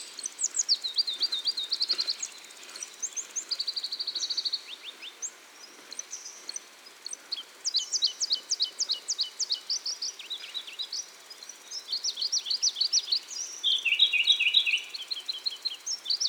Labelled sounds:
Pallas's Leaf Warbler (Phylloscopus proregulus)